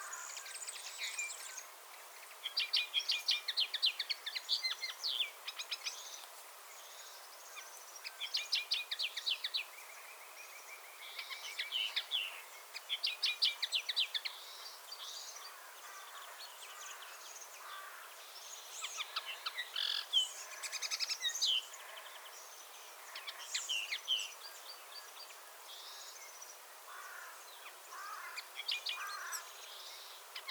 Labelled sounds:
Common Linnet (Linaria cannabina)
- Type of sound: song